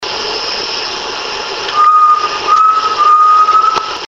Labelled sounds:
Undulated Tinamou (Crypturellus undulatus)
- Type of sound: Song
- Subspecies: yapura
- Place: Sacha Lodge, Rio Napo, Orellana, Ecuador
- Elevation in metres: 120
- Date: 2005-08-16
- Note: Recorded along the board walk at Sacha